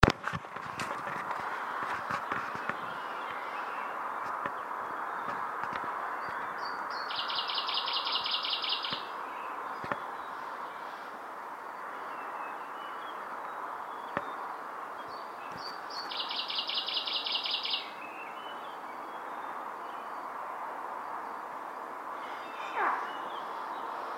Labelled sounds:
Barratt's Warbler (Bradypterus barratti)
- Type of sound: call
- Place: Ebeneser dam area, Haernertsburg, Limpopo, South Africa
- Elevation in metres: 1300
- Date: 2017-10-18 14:00